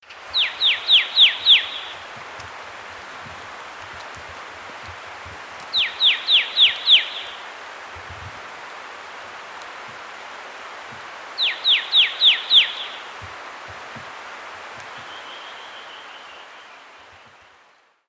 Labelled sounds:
Western Rock Nuthatch (Sitta neumayer)
- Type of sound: song
- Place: Parvar, Mahdishahr, Mazandaran Province, Iran
- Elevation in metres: 1900
- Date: 2019-04-28 07:00